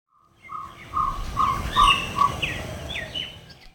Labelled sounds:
Jungle Owlet (Glaucidium radiatum)
- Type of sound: call
- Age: adult
- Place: Matihar Thana (near Rajshahi), Rajshahi District, Rajshahi Division, Bangladesh
- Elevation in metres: 20
- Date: 2021-10-28 07:15